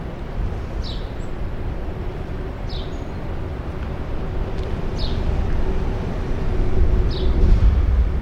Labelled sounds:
House Sparrow (Passer domesticus)
- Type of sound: song
- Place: Ile Sainte-Hélène, Canada
- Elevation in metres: 10
- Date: 2015-03-25 10:00